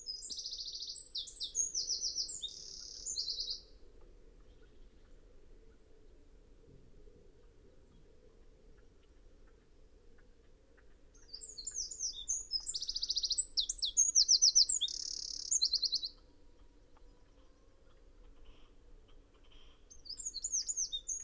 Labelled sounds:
Eurasian Wren (Troglodytes troglodytes)
- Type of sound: song
- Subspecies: troglodytes
- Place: Great Britain (near Helperthorpe), North Yorkshire, England, United Kingdom
- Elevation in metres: 80
- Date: 2020-08-02 06:17